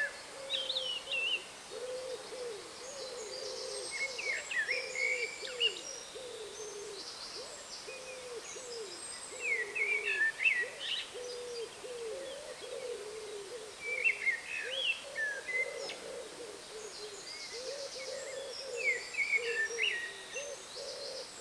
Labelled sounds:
Common Blackbird (Turdus merula)
- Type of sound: song